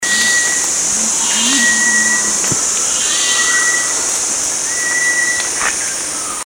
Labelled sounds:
Hooded Monarch (Symposiachrus manadensis)
- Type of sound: call
- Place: Near Ekame Lodge, Elevala River, not far from Kiunga, Western Province, Papua New Guinea
- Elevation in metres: 50
- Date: 2008-09-10 11:30